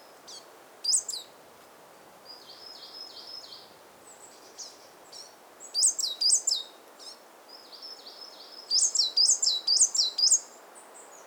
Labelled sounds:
Coal Tit (Periparus ater)